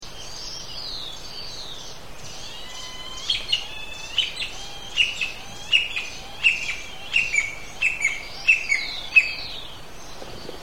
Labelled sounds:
Strong-billed Woodcreeper (Xiphocolaptes promeropirhynchus)
- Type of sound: song
- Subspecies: lineatocephalus
- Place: Chojña Khota, first lower camp; near Inquisivi, La Paz, Bolivia
- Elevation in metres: 3100
- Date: 1993-11-26 5:40